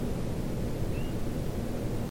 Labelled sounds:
Swainson's Thrush (Catharus ustulatus)
- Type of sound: flight call, nocturnal flight call
- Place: Dover, Kent County, Delaware, United States
- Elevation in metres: 10
- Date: 2016-05-25 02:30